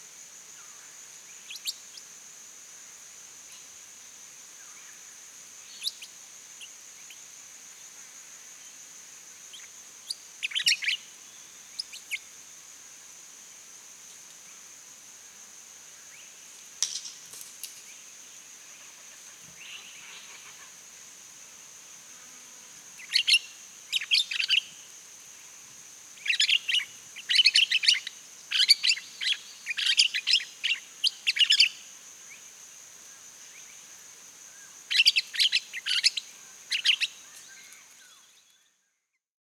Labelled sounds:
Golden-shouldered Parrot (Psephotellus chrysopterygius)
- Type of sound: song